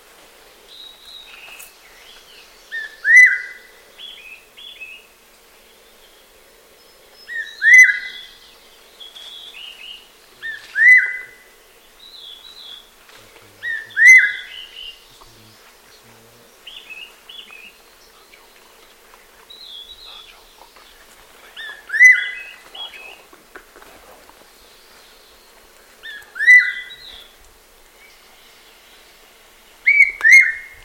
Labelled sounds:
Large Hawk-Cuckoo (Hierococcyx sparverioides)